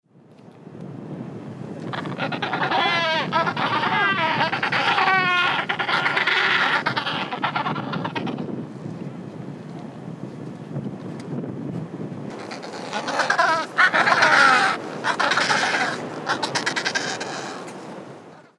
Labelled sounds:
Adelie Penguin (Pygoscelis adeliae)
- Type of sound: song
- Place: Petermann, Antarctic Peninsula, Antarctica
- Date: 2000-12-08